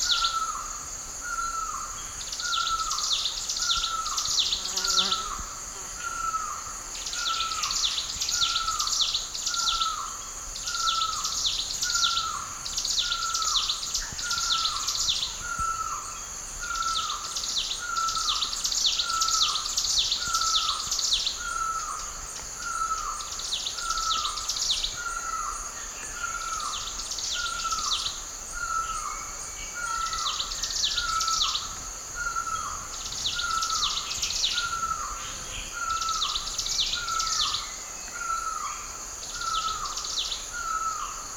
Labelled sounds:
Brown Prinia (Prinia polychroa)
- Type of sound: song